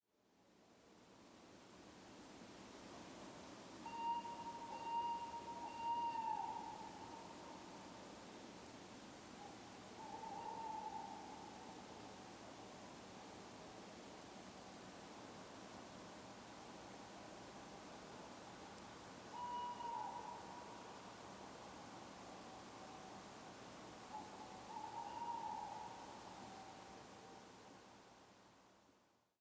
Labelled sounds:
Tawny Owl (Strix aluco)
- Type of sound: song
- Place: Gmina Czechowice-Dziedzice (near Zabrzeg), Bielsko County, Silesian Voivodeship, Poland
- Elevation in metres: 260
- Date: 2023-02-27 18:30